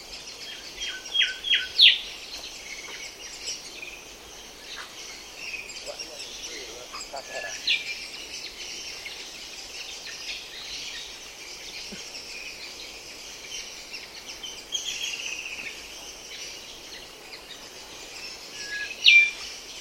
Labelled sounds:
Wallacean Whistler (Pachycephala arctitorquis)
- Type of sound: song
- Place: Damar Island, Southwest Maluku, Indonesia
- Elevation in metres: 320
- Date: 2014-10-16 12:30